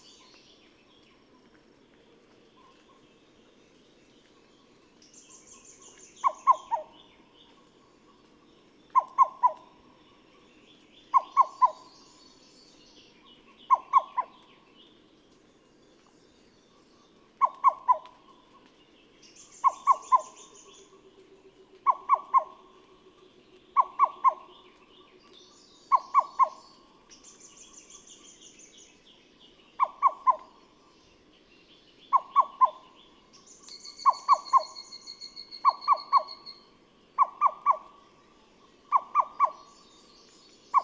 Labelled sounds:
Madagascar Cuckoo (Cuculus rochii)
- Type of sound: song